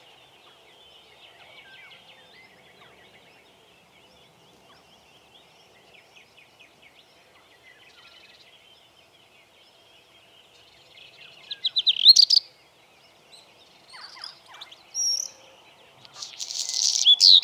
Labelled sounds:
Black Redstart (Phoenicurus ochruros)
- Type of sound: song